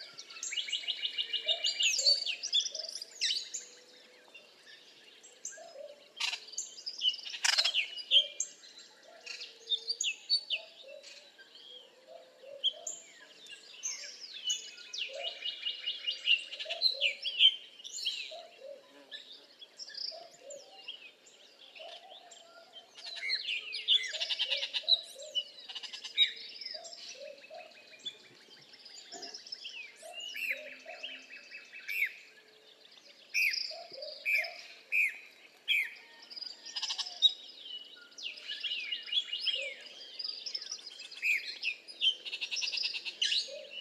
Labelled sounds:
Russet-crowned Motmot (Momotus mexicanus)
- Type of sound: call